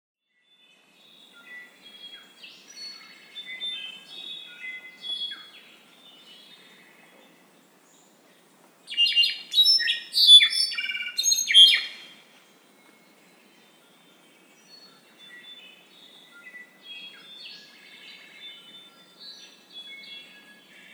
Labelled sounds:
Slate-colored Solitaire (Myadestes unicolor)
- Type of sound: song
- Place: Carretera 175, Oaxaca-Tuxtepec-km73.5, Oaxaca, Mexico
- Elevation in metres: 1400
- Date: 2017-12-22 07:00